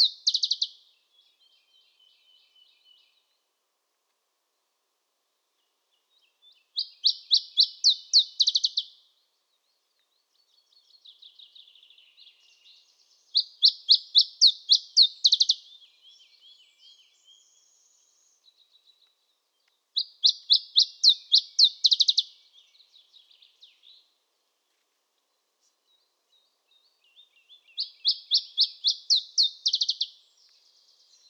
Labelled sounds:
Iberian Chiffchaff (Phylloscopus ibericus)
- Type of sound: song